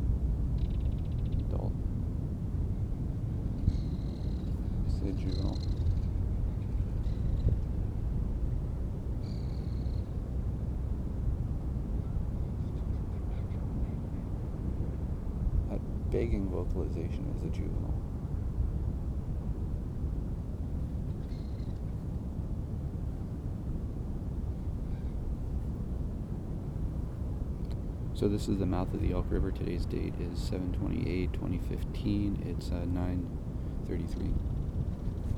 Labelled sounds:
Belted Kingfisher (Megaceryle alcyon)